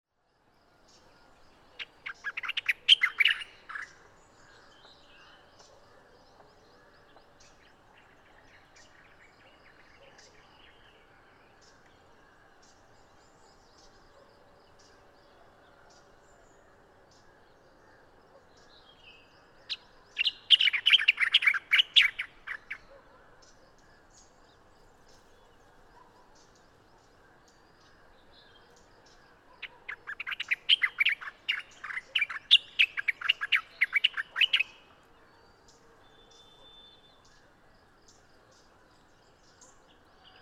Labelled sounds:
White-browed Bulbul (Pycnonotus luteolus)
- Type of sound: song
- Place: GKVK Campus, Bangalore, Karnataka, India
- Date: 2019-04-02 6:15